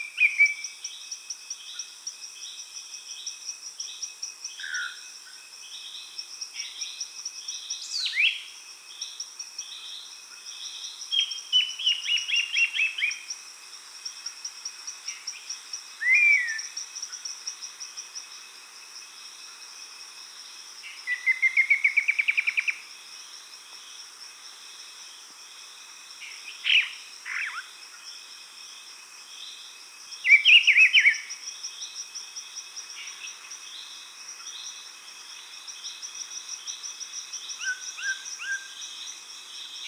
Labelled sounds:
Lawrence's Thrush (Turdus lawrencii)
- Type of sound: song